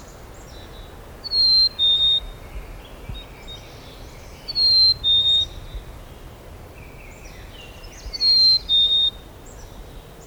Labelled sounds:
Black-capped Chickadee (Poecile atricapillus)